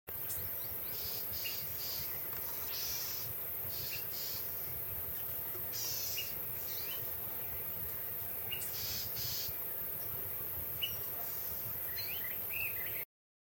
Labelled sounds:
White-lored Gnatcatcher (Polioptila albiloris)
- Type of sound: song
- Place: Finca La Florida, Somotillo, Chinandega, Nicaragua
- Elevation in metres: 50
- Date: 2011-06-02 13:59